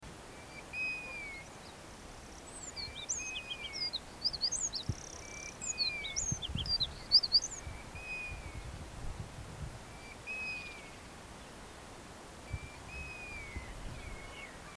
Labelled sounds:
European Golden Plover (Pluvialis apricaria)
- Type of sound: song
- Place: Shetland, United Kingdom
- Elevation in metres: 5
- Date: 2010-04-29 16:00